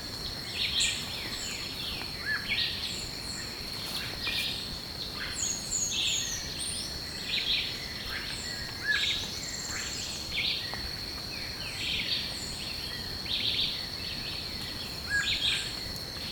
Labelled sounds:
Chestnut-headed Tanager (Thlypopsis pyrrhocoma)
- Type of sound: song